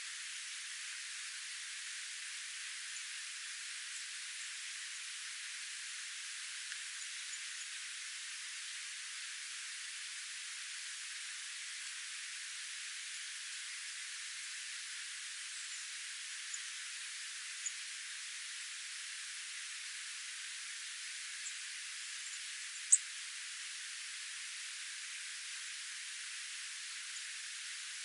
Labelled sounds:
Willow Tit (Poecile montanus)
- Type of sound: call